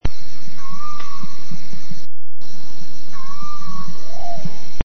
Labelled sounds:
Screaming Piha (Lipaugus vociferans)
- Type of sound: call
- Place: Explorer's Inn, Tambopata, Peru